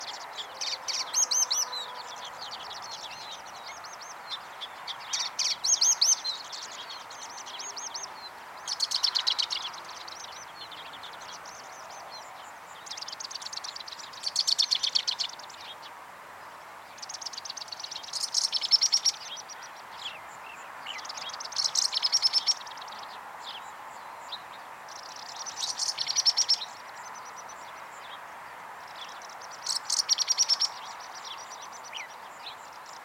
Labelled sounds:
Singing Bush Lark (Mirafra cantillans)
- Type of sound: song
- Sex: male
- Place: Salalah, Dhofar Governorate, Oman
- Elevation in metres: 20
- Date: 2023-11-04 15:00
- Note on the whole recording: Perched on the fence. +6dB, due to traffic noise 1000Hz, -6dB